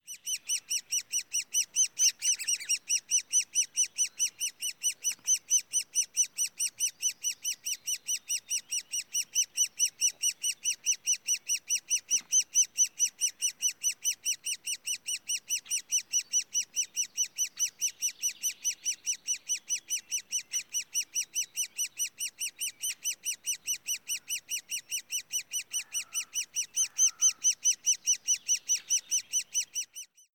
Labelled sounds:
Great Spotted Woodpecker (Dendrocopos major)
- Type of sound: begging call
- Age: juvenile
- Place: Halisoja, Nousiainen, Finland
- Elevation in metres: 30
- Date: 2020-06-08 10:45